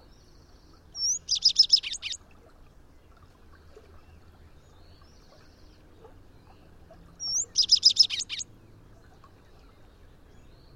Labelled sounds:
Oaxaca Sparrow (Aimophila notosticta)
- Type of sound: song